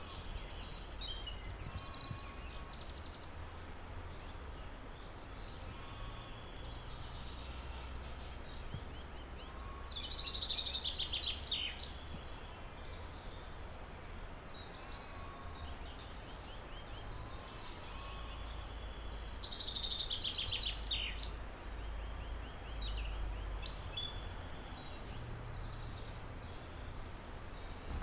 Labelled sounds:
Common Chaffinch (Fringilla coelebs)